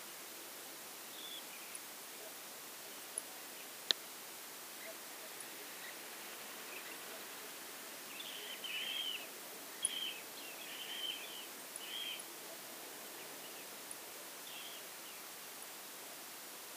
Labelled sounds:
Dunlin (Calidris alpina)
- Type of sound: nocturnal flight call
- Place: Tierra de Barros (near Hornachos), Badajoz, Extremadura, Spain
- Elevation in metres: 550
- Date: 2020-04-28 01:00
- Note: High-pass 1000hz Normalized -6db Sound-trapped